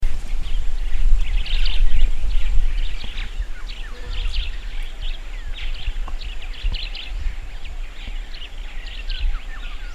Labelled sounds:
Purple Starling (Lamprotornis purpureus)
- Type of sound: call
- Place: Benoue National Park, Cameroon
- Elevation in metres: 380
- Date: 1997-12-19 09:30
- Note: Group calling from trees along Benoue river